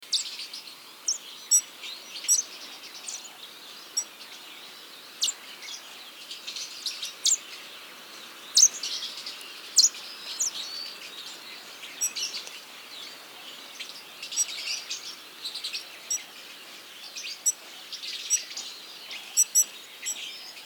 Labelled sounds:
Blue-capped Cordon-bleu (Uraeginthus cyanocephalus)
- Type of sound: call
- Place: Ndutu Safari Lodge, Ngorongoro, Arusha Region, Tanzania
- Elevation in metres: 1600
- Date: 2017-11-03 13:47